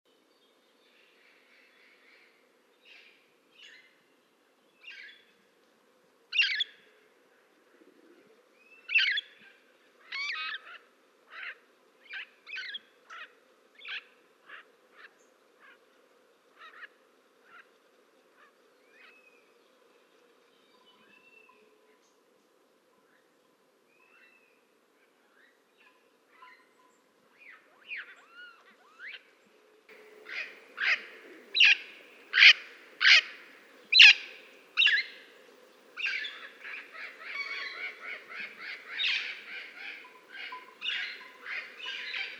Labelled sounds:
Lilac-crowned Amazon (Amazona finschi)
- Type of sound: call
- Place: Arroyo La Aduana, Álamos, Sonora, Mexico
- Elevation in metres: 600
- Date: 2016-03-25 08:52
- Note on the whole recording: calls of one to two wintering birds in flight (or transient, non-breeding ground foraging birds); interval shortened at 0:30